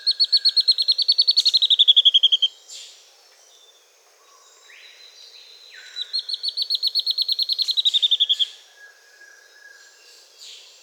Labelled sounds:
Rufous-faced Antbird (Myrmelastes rufifacies)